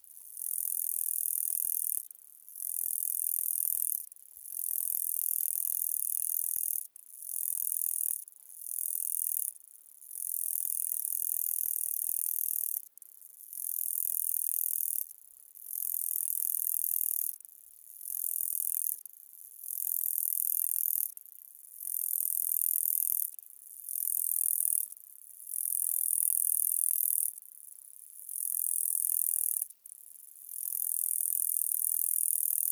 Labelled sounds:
Heath Bushcricket (Gampsocleis glabra)
- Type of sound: calling song
- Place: Arrondissement de Florac (near Vebron), Lozère, Occitanie, France
- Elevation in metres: 1100
- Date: 2023-07-23 10:00